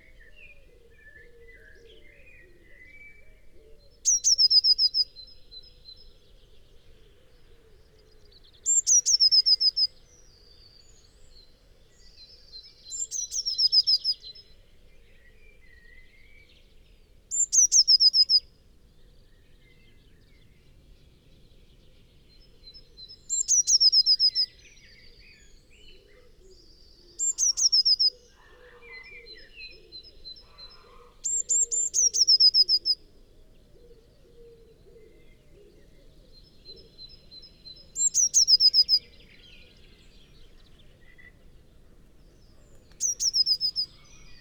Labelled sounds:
Eurasian Blue Tit (Cyanistes caeruleus)
- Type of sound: song